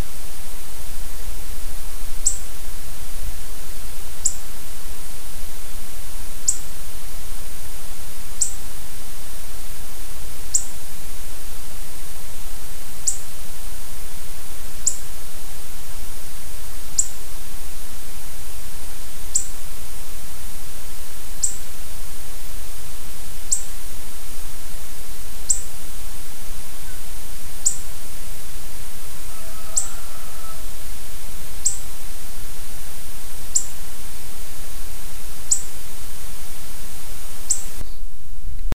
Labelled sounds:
Yellow-olive Flatbill (Tolmomyias sulphurescens)
- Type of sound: alarm call
- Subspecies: confusus
- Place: San Isidro (Predio Corponor), vereda El Tabiro, San Cayetano, Norte de Santander, Colombia
- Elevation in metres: 380
- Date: 2009-12-16 14:30
- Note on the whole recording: Calls elicited near to its nest